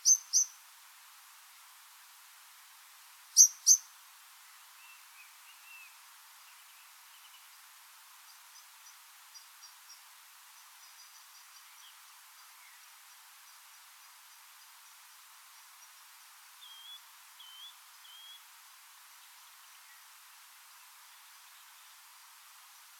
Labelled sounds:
Common Blackbird (Turdus merula)